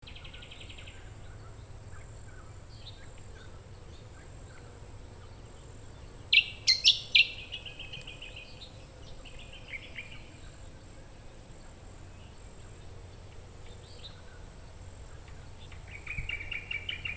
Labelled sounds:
Brown Honeyeater (Lichmera indistincta)
- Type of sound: song
- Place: Mary Farms, Queensland, Australia
- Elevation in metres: 360
- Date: 2011-11-04 17:00